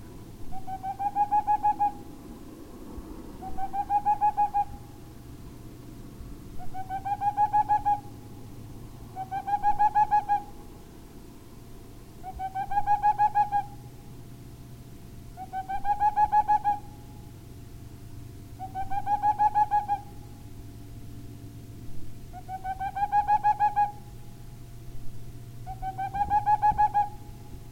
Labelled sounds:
Boreal Owl (Aegolius funereus)
- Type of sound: Song